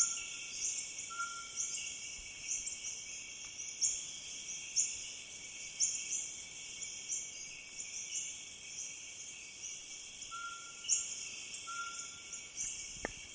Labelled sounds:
Mountain Scops Owl (Otus spilocephalus)
- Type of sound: song